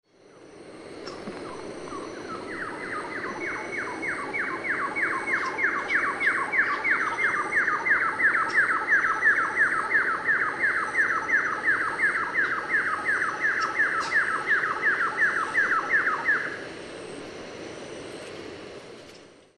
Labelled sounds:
Giant Honeyeater (Gymnomyza brunneirostris)
- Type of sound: song
- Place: FEA Tower Trail, Colo y Suva, Viti Levu, Fiji
- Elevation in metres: 280
- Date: 2012-06-23 14:05
- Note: Different individual. Recording equipment: Telinga pro 7 stereo dat mic, sound devices 702